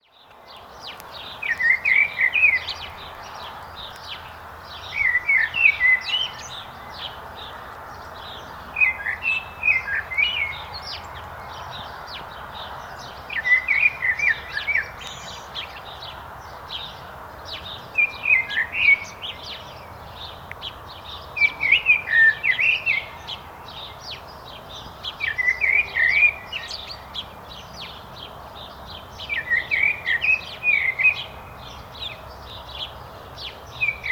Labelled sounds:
Common Blackbird (Turdus merula)
- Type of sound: song
- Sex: male
- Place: Sätra Gävle, Gävle Municipality, Gävleborgs län, Sweden
- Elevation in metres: 20
- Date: 2022-05-18 04:00